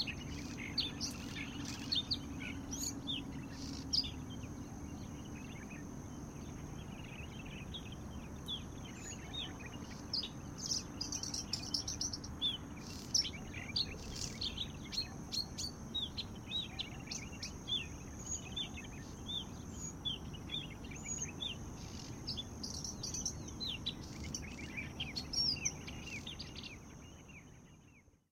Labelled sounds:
Bluethroat (Luscinia svecica)
- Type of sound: song